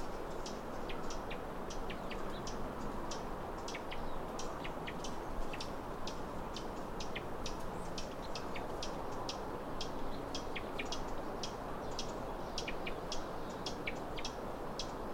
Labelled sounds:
Hermit Thrush (Catharus guttatus)
- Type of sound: call